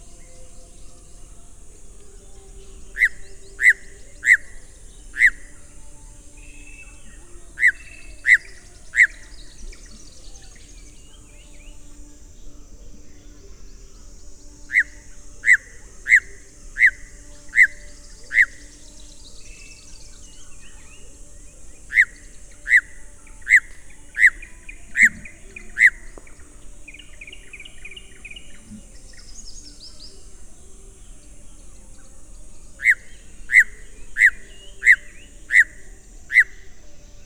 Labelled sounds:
Greater Racket-tailed Drongo (Dicrurus paradiseus)
- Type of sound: call